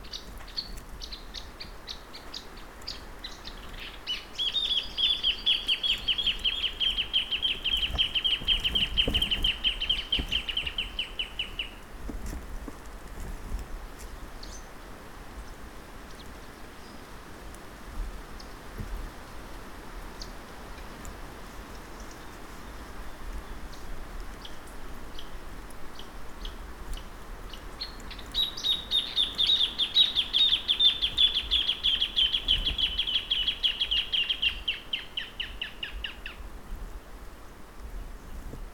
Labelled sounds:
Greater Thornbird (Phacellodomus ruber)
- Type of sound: call, song
- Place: Victoria, Entre Ríos, Argentina
- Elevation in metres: 10
- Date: 2022-08-31 13:00